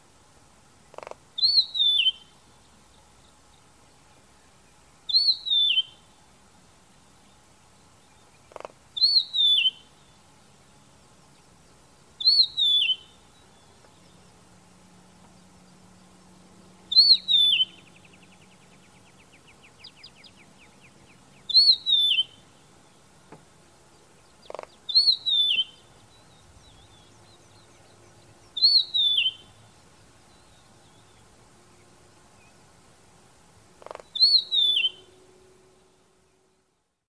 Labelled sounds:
Rufous-naped Lark (Mirafra africana)
- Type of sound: song